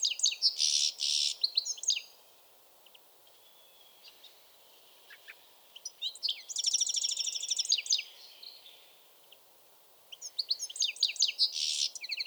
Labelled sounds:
European Goldfinch (Carduelis carduelis)
- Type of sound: song